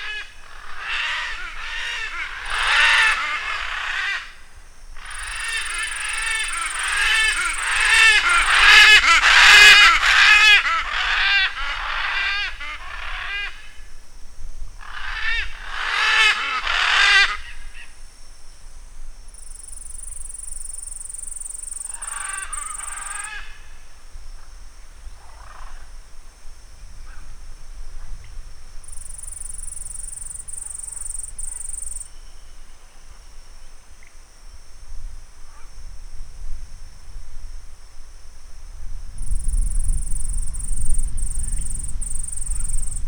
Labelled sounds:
Gilded Sapphire (Hylocharis chrysura)
- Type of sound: song